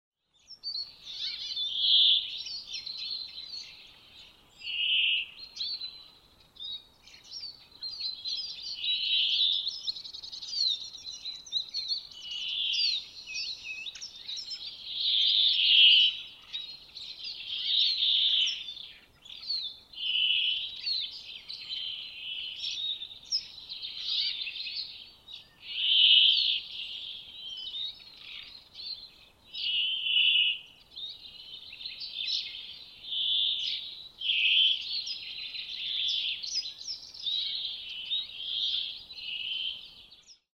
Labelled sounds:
Brambling (Fringilla montifringilla)
- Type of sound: song
- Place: Vänge-Östfora, Uppland, Sweden
- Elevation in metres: 50
- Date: 2010-04-11